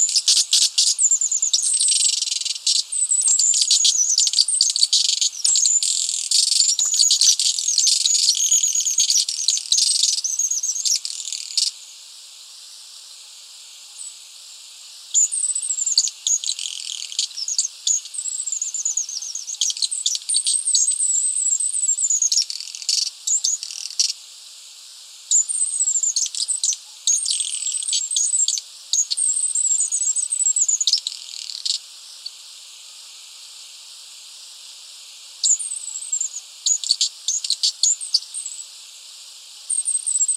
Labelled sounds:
Green-backed Firecrown (Sephanoides sephaniodes)
- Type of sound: song